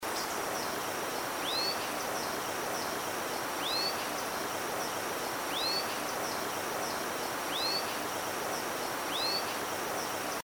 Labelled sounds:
Long-tailed Tyrant (Colonia colonus)
- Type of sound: call
- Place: Brisas, Colombia
- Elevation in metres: 1400
- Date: 2021-01-13 16:00